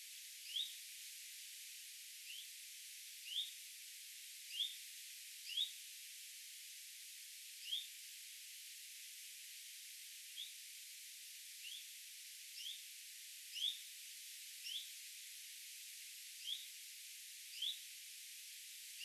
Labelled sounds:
Common Chiffchaff (Phylloscopus collybita)
- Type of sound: call